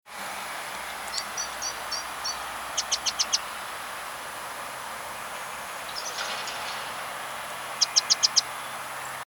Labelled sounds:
Great Tit (Parus major)
- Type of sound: call
- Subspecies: newtoni
- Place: East India Dock Basin, London, United Kingdom
- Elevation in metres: 5
- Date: 2011-03-29 16:00
- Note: Unusual wren like call heard repeatedly from a bird